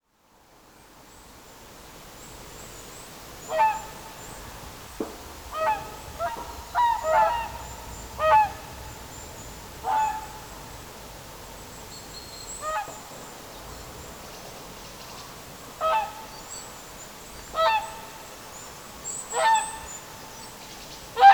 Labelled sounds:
Whooper Swan (Cygnus cygnus)
- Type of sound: flight call
- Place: Haderup, Herning Municipality, Central Denmark Region, Denmark
- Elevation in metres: 40
- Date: 2022-10-23 13:56
- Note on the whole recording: Small, scattered flock passing overhead. Low freq noise reduced through EQ